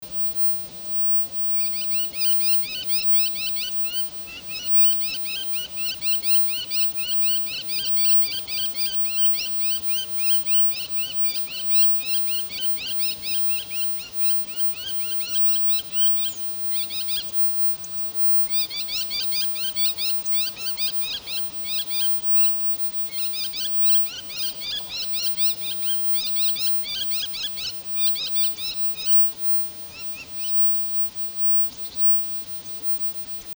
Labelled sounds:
Plain Laughingthrush (Pterorhinus davidi)
- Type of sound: call
- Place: Taishitun, Beijing, Beijing Shi, China
- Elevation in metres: 180
- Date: 2022-10-06 07:00
- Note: falcon like call, from dense woods near the river, while an Amur Falcon appeared on a branch at my another side